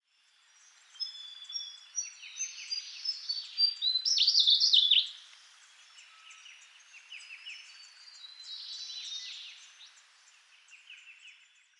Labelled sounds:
Slaty-bellied Tesia (Tesia olivea)
- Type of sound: song
- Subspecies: chiangmaiensis
- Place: Yot Nam Mo-Tor Sip, forest north of Ban Namngart, Xiangkhouang, Laos
- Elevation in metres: 2000
- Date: 2023-02-12 07:00